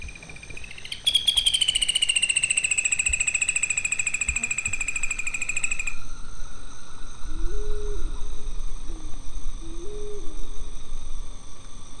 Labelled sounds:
Russet-crowned Crake (Rufirallus viridis)
- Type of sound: song
- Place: c30 km N of Guayaramerin, Beni, BO, Bolivia
- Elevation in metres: 150
- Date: 2005-10-15 07:10
- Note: track T203. Habitat: Short stature dry forest. Weather: Overcast. Distance to observer: 5m. Id-ed by: Voice. Sex of main vocalizer: Pair. Number vocalizing: 3